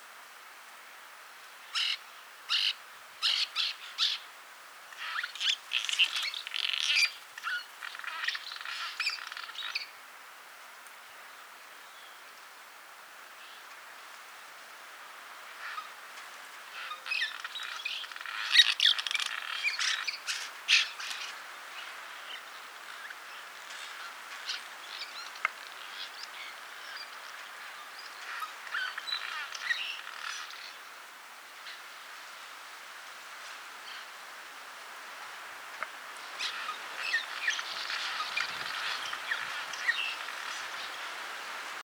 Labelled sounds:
American Cliff Swallow (Petrochelidon pyrrhonota)
- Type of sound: call